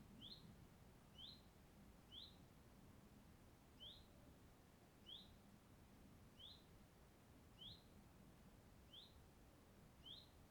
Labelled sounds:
Common Chiffchaff (Phylloscopus collybita)
- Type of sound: call